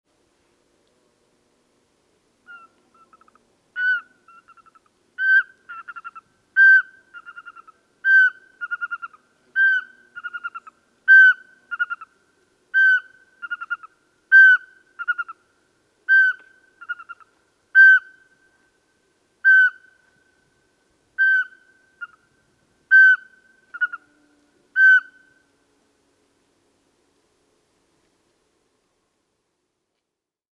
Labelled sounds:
Eurasian Pygmy Owl (Glaucidium passerinum)
- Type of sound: song
- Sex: male
- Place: Bengtstorp, Götarshemmet Tibro Västergötland, Sweden
- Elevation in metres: 180
- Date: 2014-09-30 19:04
- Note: European hornet in background